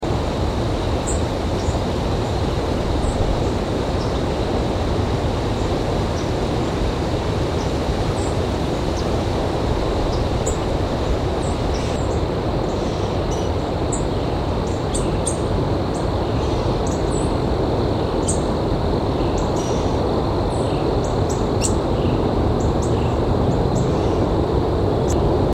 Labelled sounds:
Connecticut Warbler (Oporornis agilis)
- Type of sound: call
- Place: Palmyra, NJ, United States
- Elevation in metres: 5
- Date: 2009-10-05